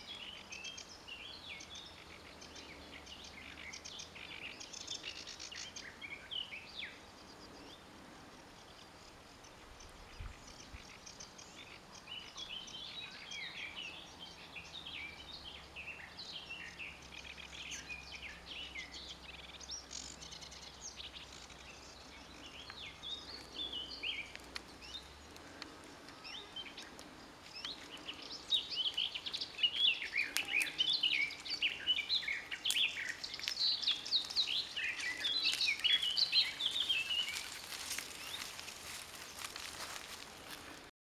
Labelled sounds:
Eurasian Blackcap (Sylvia atricapilla)
- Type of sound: song